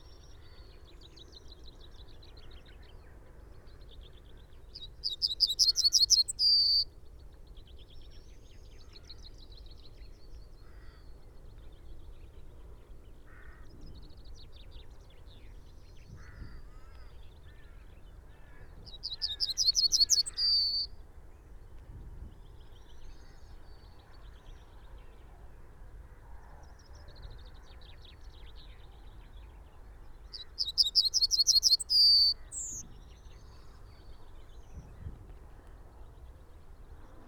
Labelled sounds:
Yellowhammer (Emberiza citrinella)
- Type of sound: song